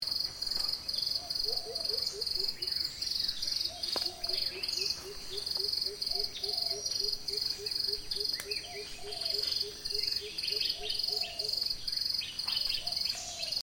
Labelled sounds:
Greater Coucal (Centropus sinensis)
- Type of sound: song
- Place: Protection forest, first point count on forest edge, Laos university demostration forest, Vientiane Prefecture, Laos
- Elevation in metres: 240
- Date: 2018-11-18 06:30
- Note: I heard one male on forest edge on bamboo stands, not clear the foraging strata. Recording distance was 5 meters